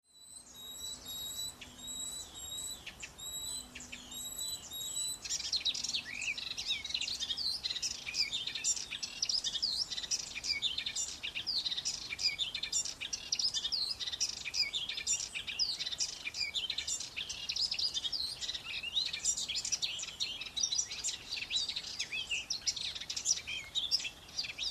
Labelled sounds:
Melodious Warbler (Hippolais polyglotta)
- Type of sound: imitation, song
- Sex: male
- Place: Parque do Bom Jesus (near Braga), Braga, Braga, Portugal
- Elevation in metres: 400
- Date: 2020-05-25 11:00
- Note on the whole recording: The bird interrupts the song several times to interpret and record the song of the birds it hears in its habitat